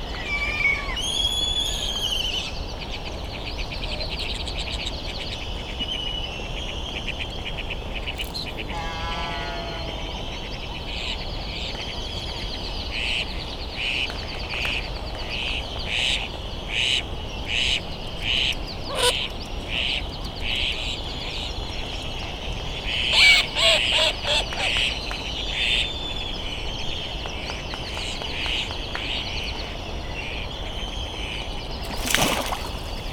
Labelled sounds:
Laysan Duck (Anas laysanensis)
- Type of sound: call